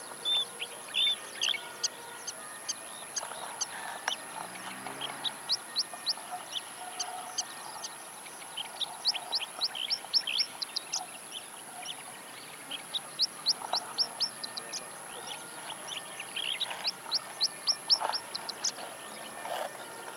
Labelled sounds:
Horsfield's Bush Lark (Mirafra javanica)